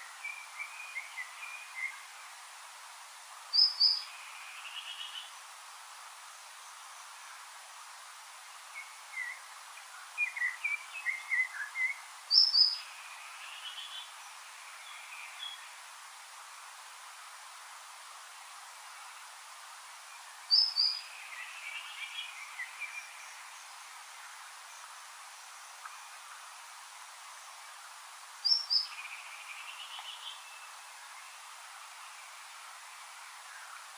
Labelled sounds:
Black Redstart (Phoenicurus ochruros)